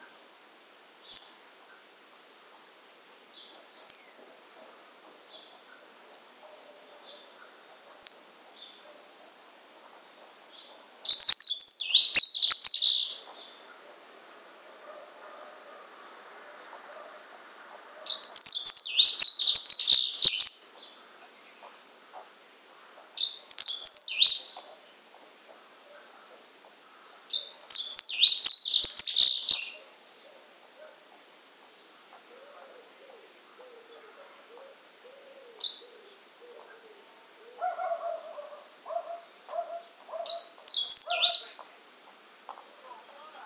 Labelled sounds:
Dunnock (Prunella modularis)
- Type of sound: call, song
- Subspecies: occidentalis
- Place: Knott End-on-Sea, Fylde, Lancashire, England, United Kingdom
- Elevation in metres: 0
- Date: 2018-02-05 10:24